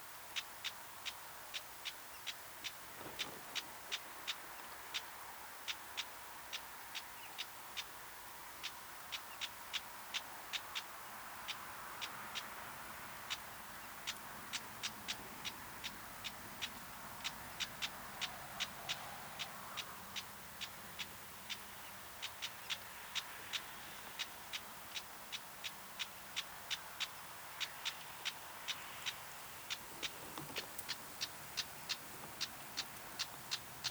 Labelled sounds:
Booted Warbler (Iduna caligata)